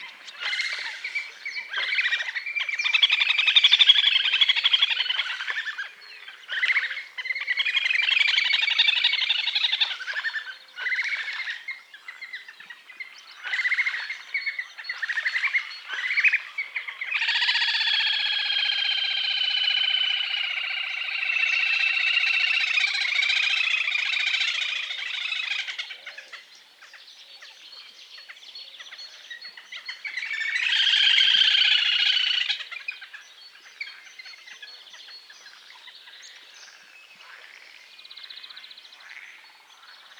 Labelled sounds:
Little Grebe (Tachybaptus ruficollis)
- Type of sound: alarm call, call, song
- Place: Rogliano, Haute-Corse, Corse, France
- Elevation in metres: 0
- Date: 2019-04-12 07:00